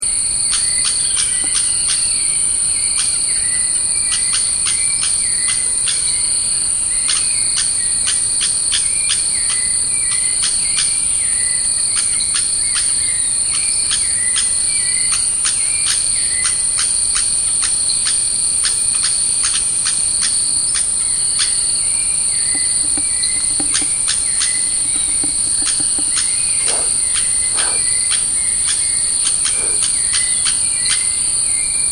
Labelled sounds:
Red-crowned Ant Tanager (Habia rubica)
- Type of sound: call
- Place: Sachavacayoc Lodge, Tambopata, Peru
- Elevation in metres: 270
- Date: 2003-10-01 14:30
- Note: ID by Tayler Brooks